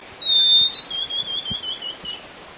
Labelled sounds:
Cinnamon Becard (Pachyramphus cinnamomeus)
- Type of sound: song
- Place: Refigio Bartola, Rio San Juan, Nicaragua
- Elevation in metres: 90
- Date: 2015-12-12 05:30